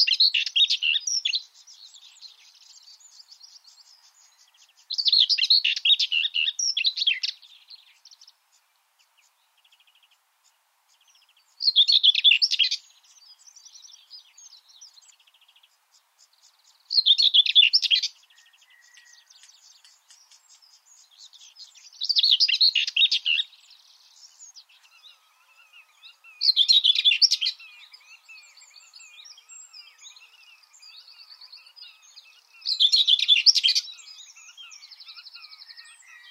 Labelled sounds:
Common Whitethroat (Curruca communis)
- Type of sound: song